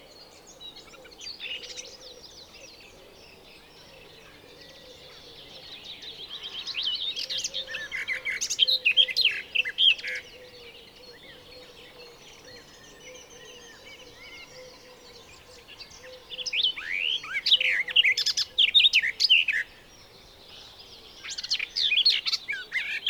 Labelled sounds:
Garden Warbler (Sylvia borin)
- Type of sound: call, imitation, song
- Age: adult
- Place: Ramscombe Bottom, Chilcombe, Bath and North East Somerset, England, United Kingdom
- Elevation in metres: 140
- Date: 2020-04-26 08:20
- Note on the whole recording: Includes possible mimicry of blackbird at 0:7.8 and 2:56 followed immediately by mimicry of a swallow at 2:56.5. There is further mimicry of a blackbird at 3:19.2. Recorded with an Olympus LS-12 and Sennheiser ME66 handheld on a glorious morning. The habitat here has mature but low scrub, allowed to develop in an area that is difficult to farm. Eq adjusted below 150 Hz to remove some light handling noise. You may find the time references do not accurately point to the actual referred times, as discussed in Forum topic 25398